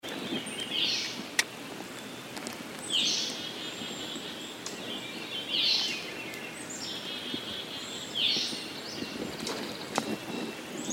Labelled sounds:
Veery (Catharus fuscescens)
- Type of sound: call, song
- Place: Caroline (near Brooktondale), Tompkins County, New York, United States
- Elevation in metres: 460
- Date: 2018-06-29 08:30